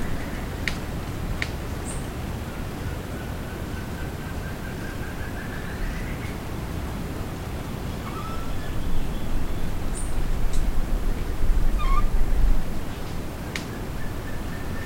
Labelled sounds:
Blood-colored Woodpecker (Veniliornis sanguineus)
- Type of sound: song